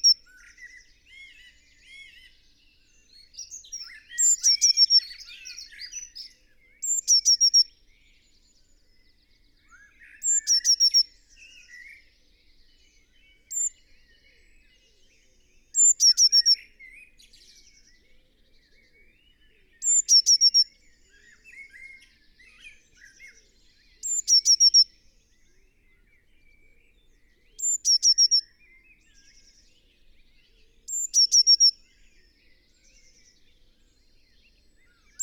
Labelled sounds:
Eurasian Blue Tit (Cyanistes caeruleus)
- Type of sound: song